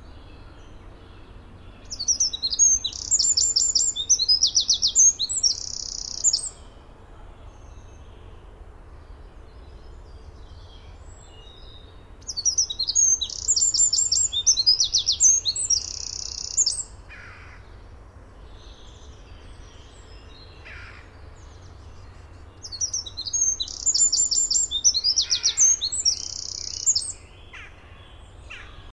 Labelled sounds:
Eurasian Wren (Troglodytes troglodytes)
- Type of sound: song